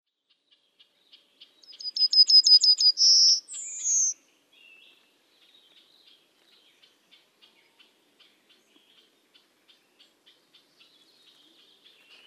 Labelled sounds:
Yellowhammer (Emberiza citrinella)
- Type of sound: song
- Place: Dvietes paliene, Ilūkstes novads, Latvia
- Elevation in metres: 90
- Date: 2012-06-16 06:00